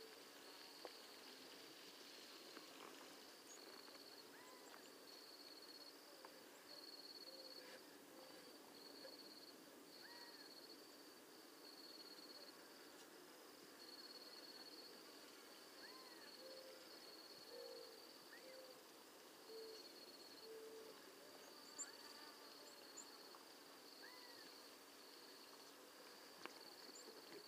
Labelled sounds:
Greater Roadrunner (Geococcyx californianus)
- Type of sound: song